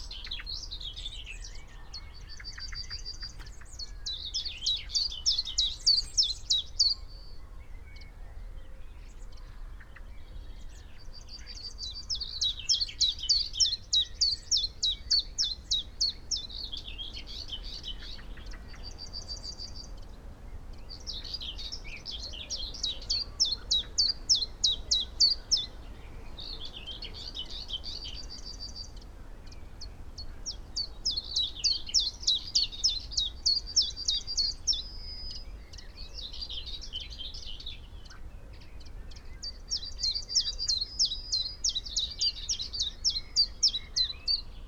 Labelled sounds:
Common Chiffchaff (Phylloscopus collybita)